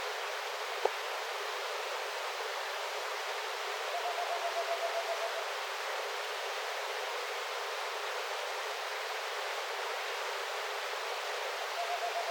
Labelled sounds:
White-throated Screech Owl (Megascops albogularis)
- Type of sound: song